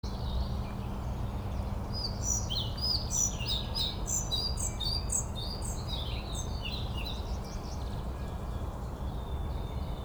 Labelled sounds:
Collared Flycatcher (Ficedula albicollis)
- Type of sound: song
- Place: Cheboksary, Gorod Cheboksary, Chuvashia, Russian Federation
- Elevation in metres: 180
- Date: 2020-05-05 08:30